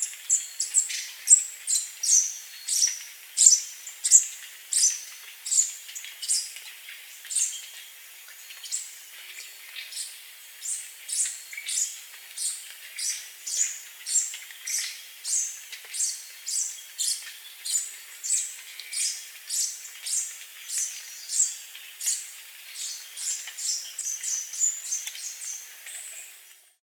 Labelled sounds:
Three-striped Warbler (Basileuterus tristriatus)
- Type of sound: song